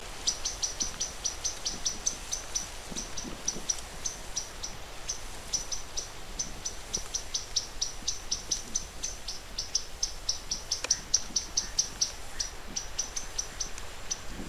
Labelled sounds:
Banded Wren (Thryophilus pleurostictus)
- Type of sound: call
- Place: Tapanatepec foothills, Chiapas, Mexico
- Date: 2001-03-16 14:00